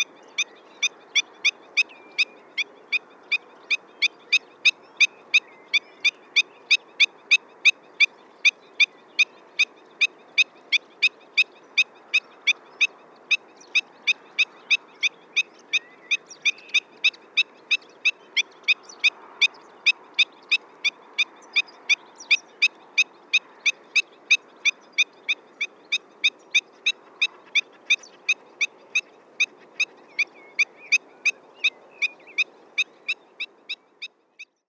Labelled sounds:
Black-winged Stilt (Himantopus himantopus)
- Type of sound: call